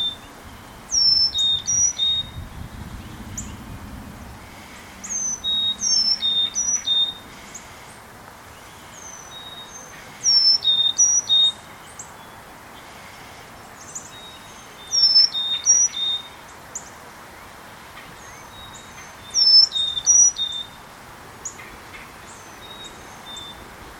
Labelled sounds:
Carolina Chickadee (Poecile carolinensis)